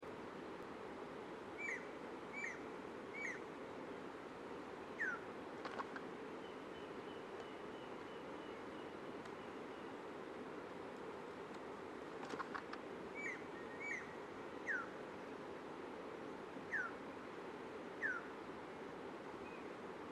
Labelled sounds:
Scarlet-rumped Cacique (Cacicus microrhynchus)
- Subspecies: pacificus
- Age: adult
- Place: Finca La Victoria. Nanegalito, Pichincha, Ecuador
- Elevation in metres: 1400
- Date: 2020-03-11 07:30